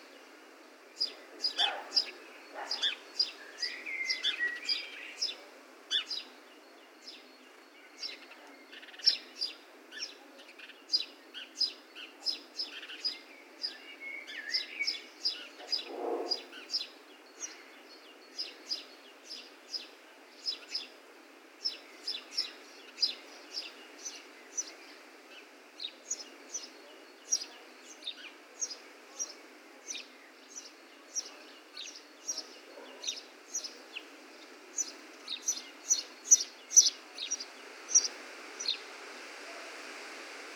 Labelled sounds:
House Sparrow (Passer domesticus)